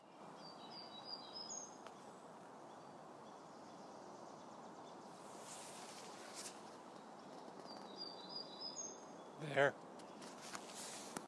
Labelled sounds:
Townsend's Warbler (Setophaga townsendi)
- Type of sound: song
- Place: Washington (near Bellingham), Whatcom County, Washington, United States
- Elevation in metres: 20
- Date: 2017-05-13 06:30
- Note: The song came from the upper canopy of a Douglas Fir tree